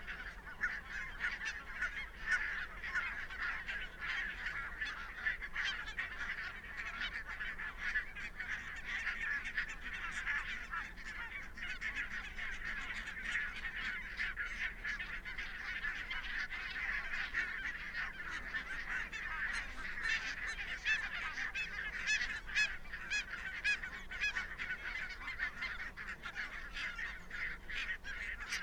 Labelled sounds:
Barnacle Goose (Branta leucopsis)